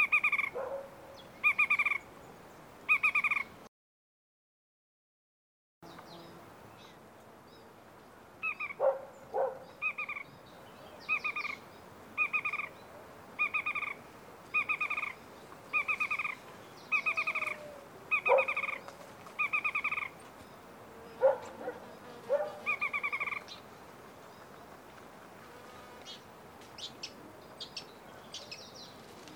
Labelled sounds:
Unicolored Tapaculo (Scytalopus unicolor)
- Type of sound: song